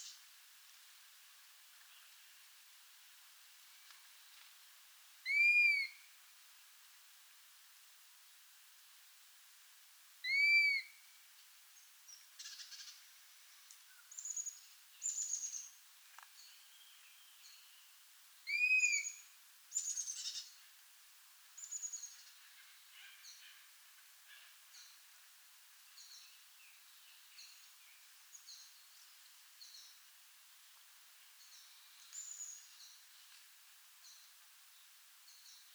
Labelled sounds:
Dusky-capped Flycatcher (Myiarchus tuberculifer)
- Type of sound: call